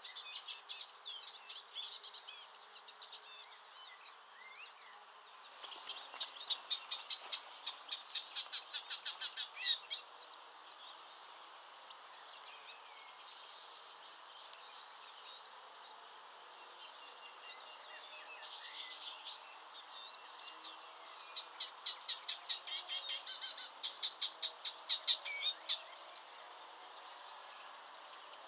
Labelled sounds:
Western Olivaceous Warbler (Iduna opaca)
- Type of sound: song